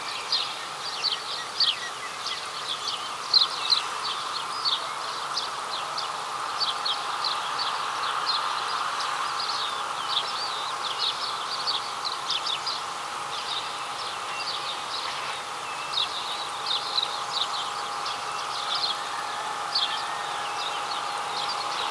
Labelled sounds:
House Sparrow (Passer domesticus)
- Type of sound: call
- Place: Cabanas de Tavira (near Cabanas), Tavira, Faro, Portugal
- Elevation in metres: 0
- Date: 2019-05-04 11:17